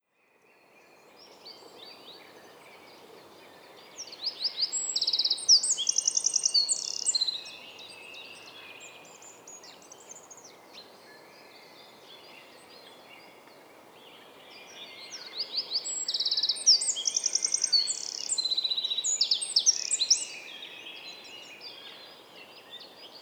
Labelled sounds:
Eurasian Wren (Troglodytes troglodytes)
- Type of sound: song
- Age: adult
- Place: Gmina Wyry (near Wyry), Powiat mikołowski, śląskie, Poland
- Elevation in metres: 260
- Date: 2024-04-08 18:30